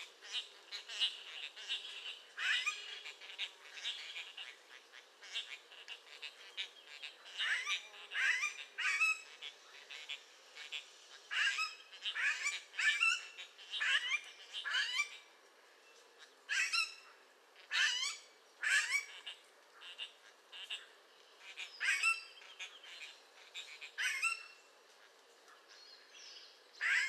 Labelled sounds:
Mexican Cacique (Cassiculus melanicterus)
- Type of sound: call